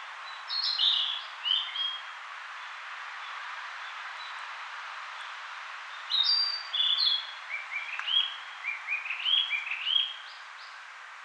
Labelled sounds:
Narcissus Flycatcher (Ficedula narcissina)
- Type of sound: song